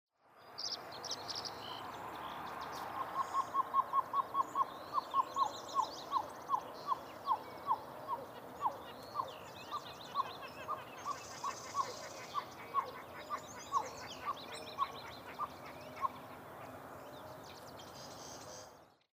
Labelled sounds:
Pied-billed Grebe (Podilymbus podiceps)
- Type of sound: song
- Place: Dairymart Ponds, San Diego County, California, United States
- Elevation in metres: 10
- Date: 2015-04-12 07:55